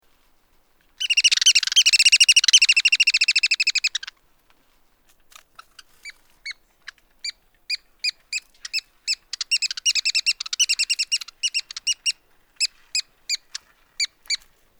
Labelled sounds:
Des Murs's Wiretail (Sylviorthorhynchus desmurii)
- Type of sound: song
- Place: Parque Nacional Nahuelbuta, VIII Region, Chile
- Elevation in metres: 1200
- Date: 2011-11-11 11:30
- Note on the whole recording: agitated song in response to playback, from a bird in a stunted Chusquea bamboo understory in Araucaria forest